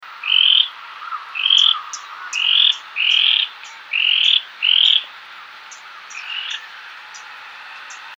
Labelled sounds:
Yellow-eared Bulbul (Pycnonotus penicillatus)
- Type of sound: call
- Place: Victoria Park, Nuwara Eliya, Central Province, Sri Lanka
- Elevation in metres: 1900
- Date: 2014-12-18